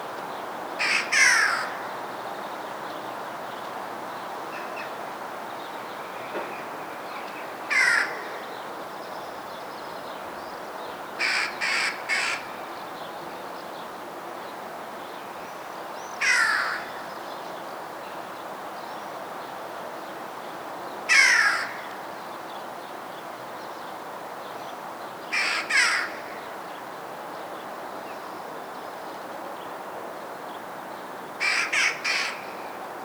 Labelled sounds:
Western Jackdaw (Coloeus monedula)
- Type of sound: call
- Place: Arles centre - Elie Giraud, France
- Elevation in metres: 10
- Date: 2023-05-11 07:30